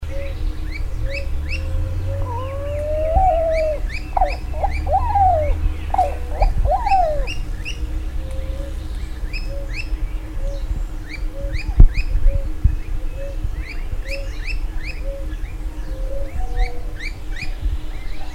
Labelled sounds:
Bare-eyed Pigeon (Patagioenas corensis)
- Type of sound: song
- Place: Parque Nacional Natural Macuira, Colombia
- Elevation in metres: 500
- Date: 2005-07-10 08:00